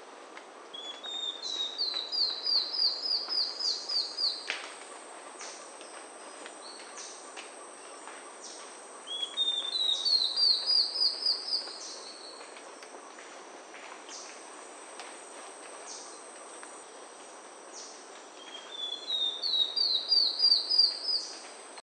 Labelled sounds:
Speckled Antshrike (Xenornis setifrons)
- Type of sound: song